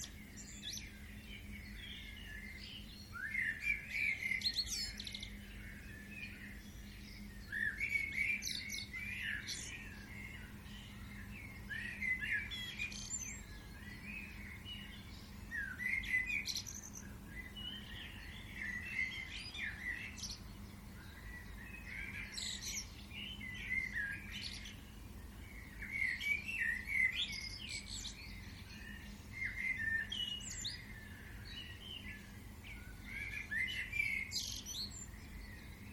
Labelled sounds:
Common Blackbird (Turdus merula)
- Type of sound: song